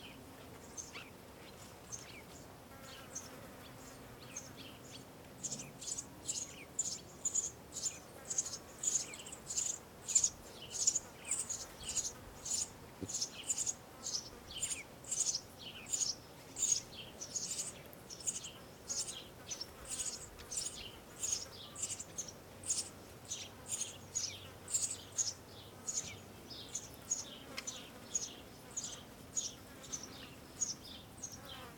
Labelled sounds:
Eurasian Tree Sparrow (Passer montanus)
- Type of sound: call, hatchling or nestling
- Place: Gmina Krzemieniewo (near Bojanice), leszczyński, Wielkopolskie, Poland
- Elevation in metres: 100
- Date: 2022-07-21 18:47